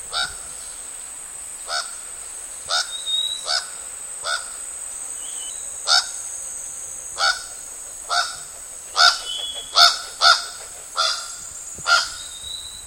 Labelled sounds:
Long-billed Crow (Corvus validus)
- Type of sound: call
- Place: Weda, Central Halmahera, North Maluku, Indonesia
- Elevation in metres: 200
- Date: 2013-09-16 15:00